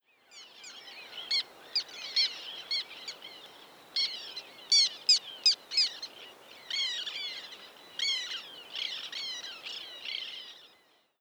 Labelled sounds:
Black Tern (Chlidonias niger)
- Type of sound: call, flight call
- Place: Aardlapalu, Kastre Rural Municipality, Tartu maakond, Estonia
- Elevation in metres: 30
- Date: 2021-07-11 06:00
- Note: Krek, kek, kreea calls. HPF